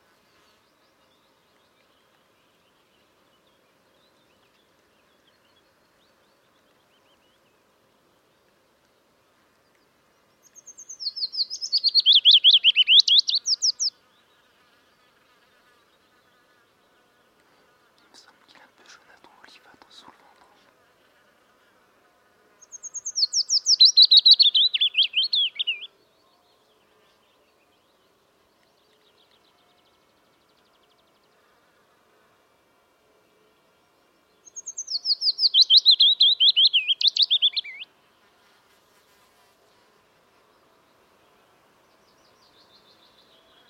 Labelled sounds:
Willow Warbler (Phylloscopus trochilus)
- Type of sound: song